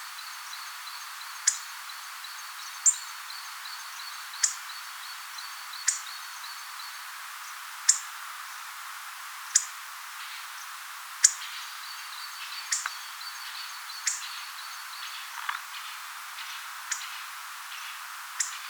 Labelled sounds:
Hawfinch (Coccothraustes coccothraustes)
- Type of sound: call